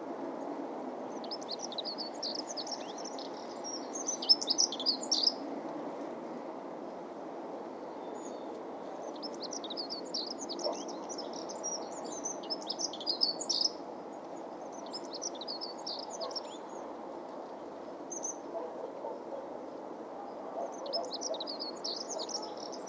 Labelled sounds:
Dunnock (Prunella modularis)
- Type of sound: song